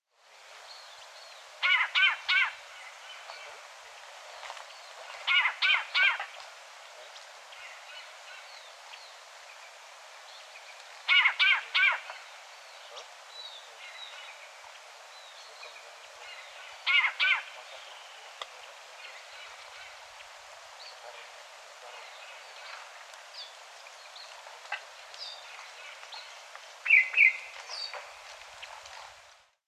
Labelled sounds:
Long-tailed Mockingbird (Mimus longicaudatus)
- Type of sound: call
- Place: El Limon, Lambayeque, Peru
- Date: 2007-12-25 05:00
- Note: ID certainty 70%. (Archiv. tape 521 side A track 82 seq. A)